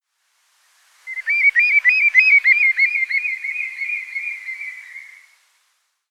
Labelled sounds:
Common Redshank (Tringa totanus)
- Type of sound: song
- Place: Järpen, Åre Municipality, Jämtlands län, Sweden
- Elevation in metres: 320
- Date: 2015-05-17 14:00